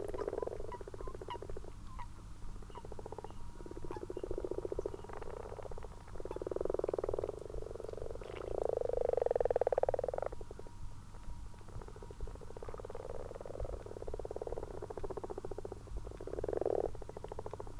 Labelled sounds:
Common Frog (Rana temporaria)
- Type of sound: advertisement call